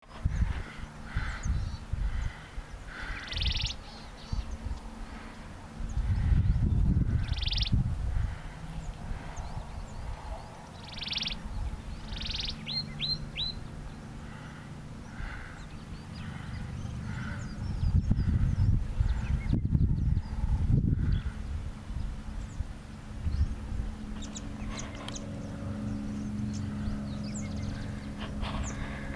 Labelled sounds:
Grey-backed Cisticola (Cisticola subruficapilla)
- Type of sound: call
- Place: Leeuberg Wes, Ferreira, Free State, South Africa
- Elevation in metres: 1500
- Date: 2021-08-08 10:00